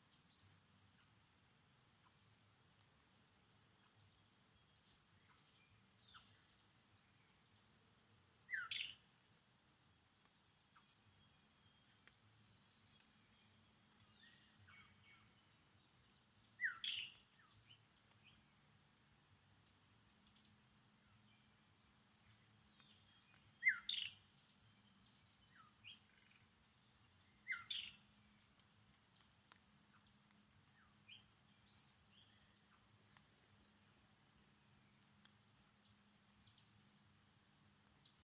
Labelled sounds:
Blue Mockingbird (Melanotis caerulescens)